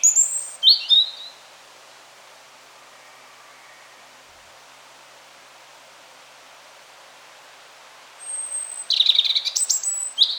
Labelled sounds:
European Robin (Erithacus rubecula)
- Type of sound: song